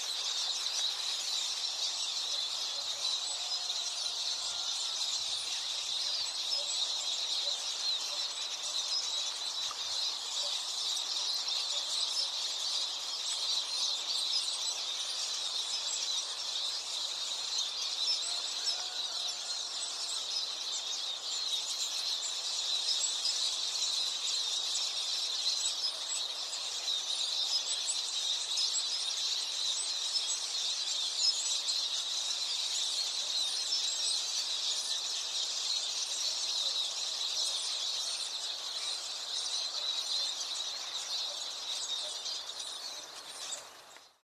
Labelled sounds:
Eurasian Siskin (Spinus spinus)